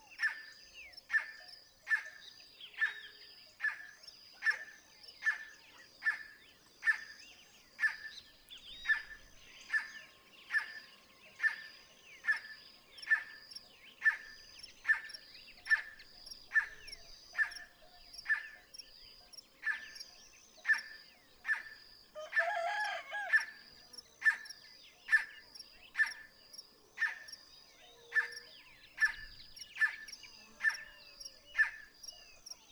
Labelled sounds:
Scarlet-throated Tanager (Compsothraupis loricata)